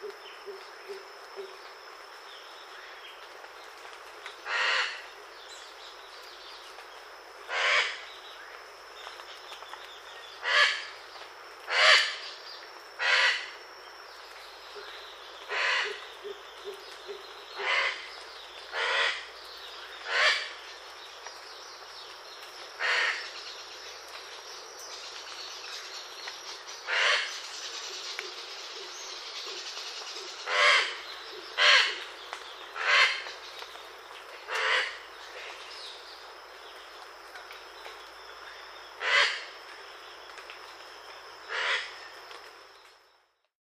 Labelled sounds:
Crimson Shining Parrot (Prosopeia splendens)
- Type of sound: call